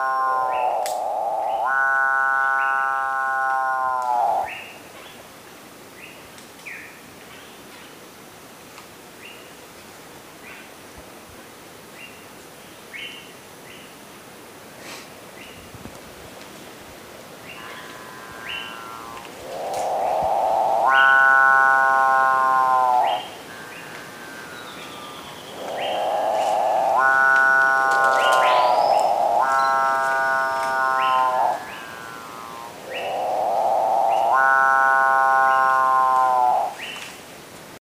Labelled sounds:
Capuchinbird (Perissocephalus tricolor)
- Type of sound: song